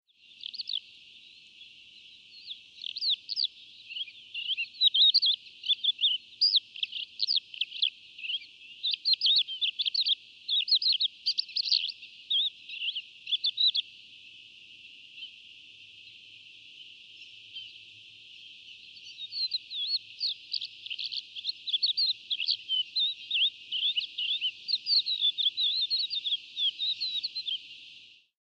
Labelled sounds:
Crested Lark (Galerida cristata)
- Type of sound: song
- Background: (Achtergrond: Kauw)
- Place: Voorhaven Zeebrugge, West-Vlaanderen, Belgium
- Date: 2007-05-25 09:30